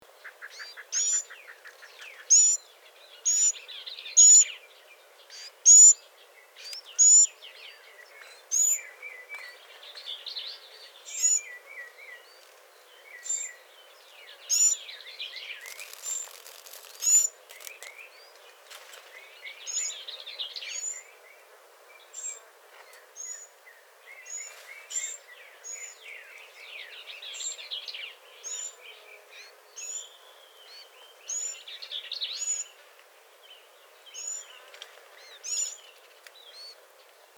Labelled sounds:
Northern Mockingbird (Mimus polyglottos)
- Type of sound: call
- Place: Rio Grande Village, Big Bend National Park, Brewster Co., Texas, United States
- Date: 2009-05-18 14:00
- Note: calls coming from a bird in a group of a couple adults and a juvenile...not sure if these are alarm calls from the adults or begging from the juvenile; I suspect the former